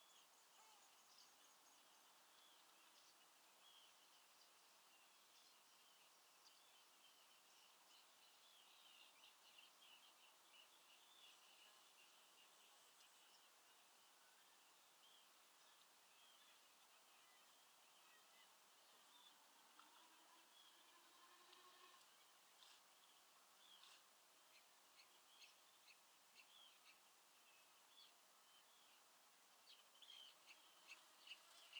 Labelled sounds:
Snow Bunting (Plectrophenax nivalis)